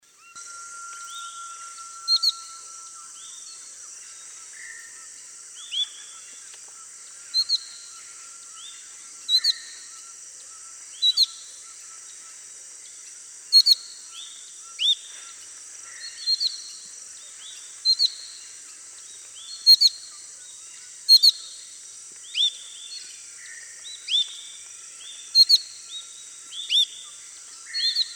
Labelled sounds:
Red-billed Pied Tanager (Lamprospiza melanoleuca)
- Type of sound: call, song
- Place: Cristalino Jungle Lodge, MT, Brazil
- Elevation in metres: 260
- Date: 2003-11-27 16:49
- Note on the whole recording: terra firme forest - recorded from canopy tower - at first a single bird on top of tree c.100 m from tower, then about six on a tree c. 25 m away, a little lower than the 50 m platform